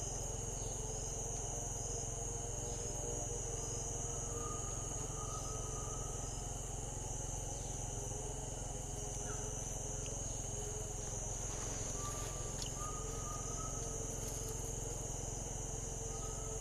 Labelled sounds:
Undulated Tinamou (Crypturellus undulatus)
- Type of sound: song